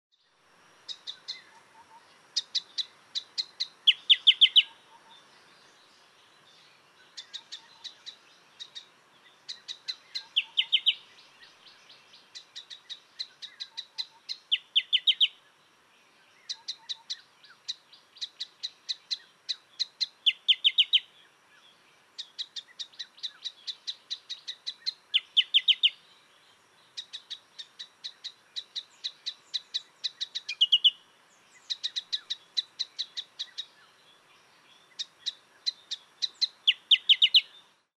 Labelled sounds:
Grey Sunbird (Cyanomitra veroxii)
- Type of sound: song
- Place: Oribi gorge, Kwazulu-Natal, South Africa
- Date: 2014-10-31 09:00